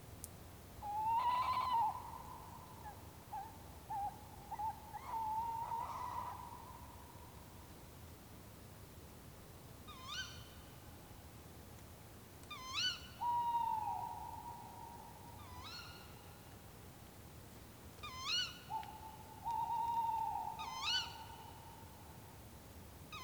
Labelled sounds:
Tawny Owl (Strix aluco)